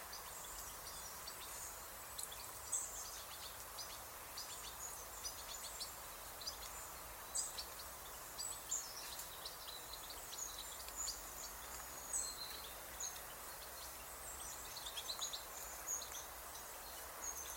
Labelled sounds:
European Goldfinch (Carduelis carduelis)
- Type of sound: call
- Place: Dommelplantsoen, Eindhoven, Noord-Brabant, Netherlands
- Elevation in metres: 20
- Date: 2020-09-11 10:25